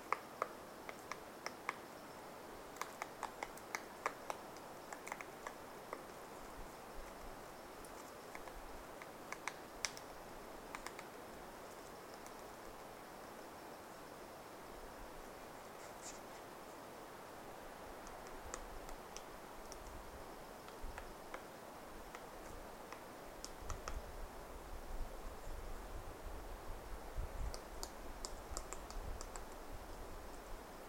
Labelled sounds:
Eurasian Three-toed Woodpecker (Picoides tridactylus)